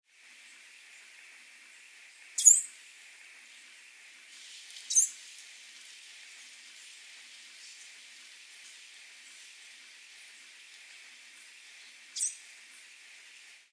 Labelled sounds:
Swallow Tanager (Tersina viridis)
- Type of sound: call
- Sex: male
- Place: Mindo, Pichincha, Ecuador
- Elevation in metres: 1200
- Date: 2013-12-05 10:30
- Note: Habitat: primary forest, secondary growth